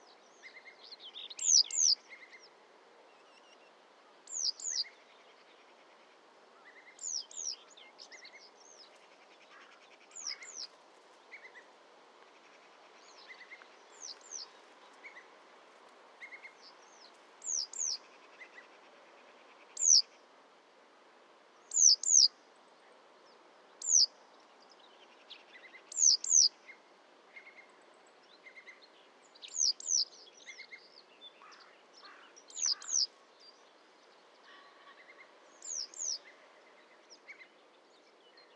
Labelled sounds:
Western Yellow Wagtail (Motacilla flava)
- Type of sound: call
- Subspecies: flava
- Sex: male
- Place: Wageningen, Wageningen, Gelderland, Netherlands
- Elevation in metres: 0
- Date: 2017-06-10 05:30
- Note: Not sure if this is an alarm call. Bird was sitting in ground or low grass